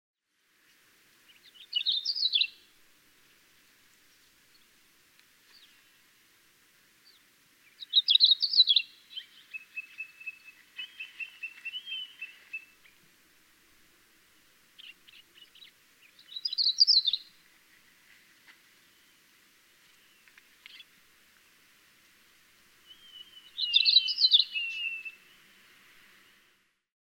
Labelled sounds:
Yellow-bellied Eremomela (Eremomela icteropygialis)